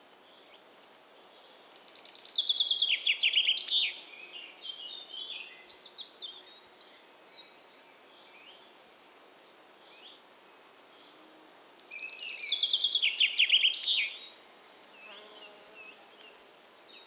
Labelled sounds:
Common Chaffinch (Fringilla coelebs)
- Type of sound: song